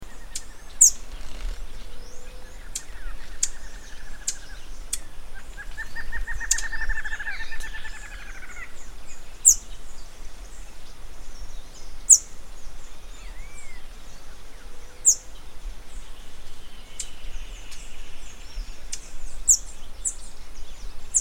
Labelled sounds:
Yellow-backed Tanager (Hemithraupis flavicollis)
- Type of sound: call
- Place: Reserva Ecológica de Guapi Açu (REGUA), RJ, Brazil
- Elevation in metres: 30
- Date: 2014-08-18 10:25
- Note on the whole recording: Contact calls between birds above Yellow trail foraging in secondary forest